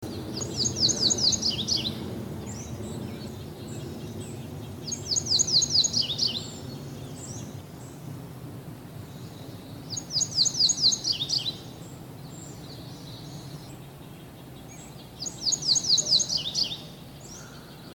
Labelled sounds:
MacGillivray's Warbler (Geothlypis tolmiei)
- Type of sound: song
- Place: Port Orchard, Kitsap County, Washington, United States
- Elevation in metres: 140
- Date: 2016-05-10 09:00
- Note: Removed some areas where I made sound. Amplified and normalized. I believe there is some background noise from a plane. Habitat: thick underbrush in fairly mature evergreen forest. Camp Calvinwood is an "closed" state park. Did not see the bird until after I called it in with recording